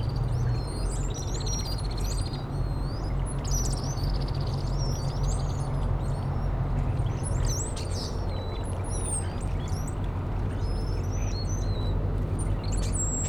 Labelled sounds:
Brown-headed Cowbird (Molothrus ater)